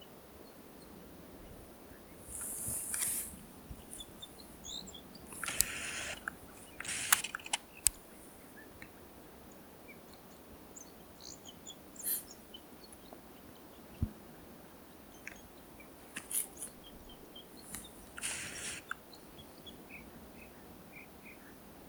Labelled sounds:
Parrot Crossbill (Loxia pytyopsittacus)
- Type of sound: song
- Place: Gmina Choczewo, wejherowski, pomorskie, Poland
- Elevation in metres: 2
- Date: 2018-01-20 10:00